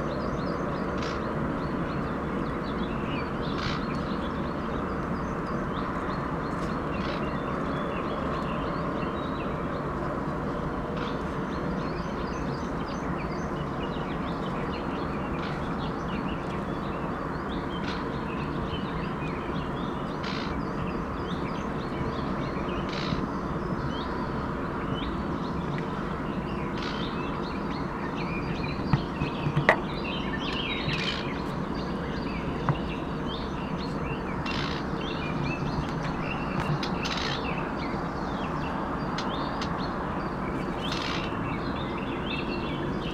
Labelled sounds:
Eurasian Reed Warbler (Acrocephalus scirpaceus)